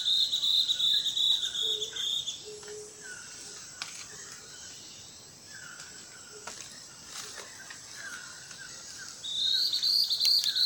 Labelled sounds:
Spotted Antbird (Hylophylax naevioides)
- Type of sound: song